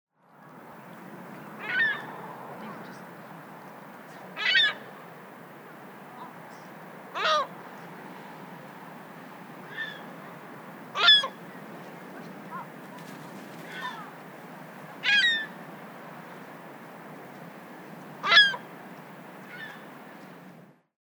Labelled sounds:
California Gull (Larus californicus)
- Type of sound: call
- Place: Antelope Island, on the Great Salt Lake, Utah, United States
- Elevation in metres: 1900
- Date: 2011-06-06 14:02